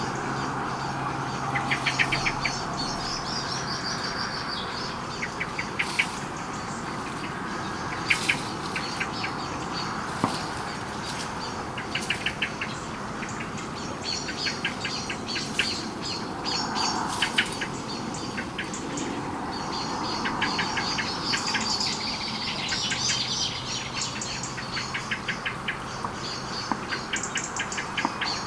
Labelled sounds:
Common Blackbird (Turdus merula)
- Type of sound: alarm call
- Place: Santiago (near Tavira), Tavira, Faro, Portugal
- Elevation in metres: 10
- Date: 2019-02-07 18:19